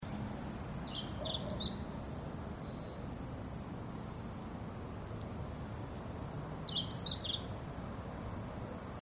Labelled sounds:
Orange-billed Nightingale-Thrush (Catharus aurantiirostris)
- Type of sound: grillos, ladrido de perro
- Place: Parque Ecológico La Campana, Villa de Álvarez, Villa de Álvarez Municipality, Colima, Mexico
- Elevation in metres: 550
- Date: 2021-11-06 18:00